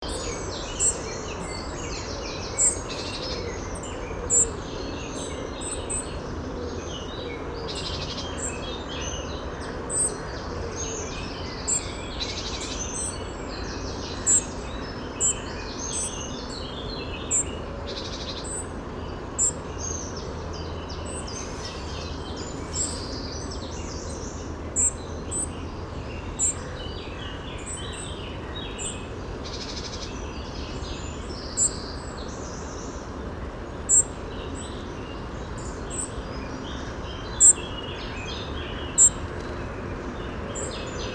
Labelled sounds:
European Robin (Erithacus rubecula)
- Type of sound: call
- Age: juvenile
- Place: Paris, Paris, Île-de-France, France
- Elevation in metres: 50
- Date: 2013-06-14 07:30